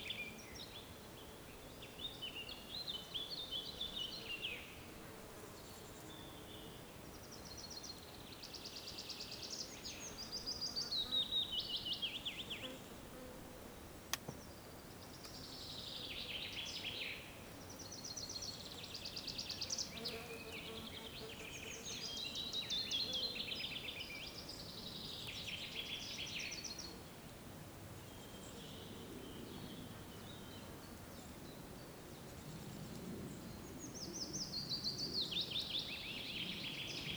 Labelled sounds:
Willow Warbler (Phylloscopus trochilus)
- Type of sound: song